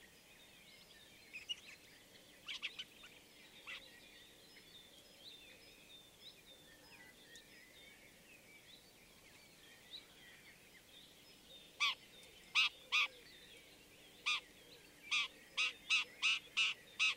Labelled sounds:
Red-backed Shrike (Lanius collurio)